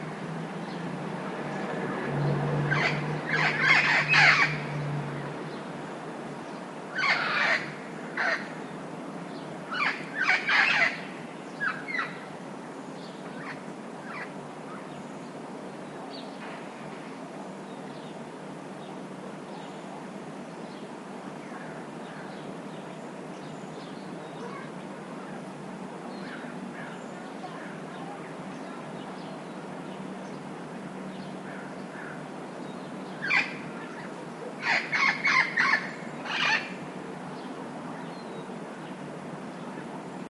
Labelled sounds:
Red-crowned Amazon (Amazona viridigenalis)
- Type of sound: call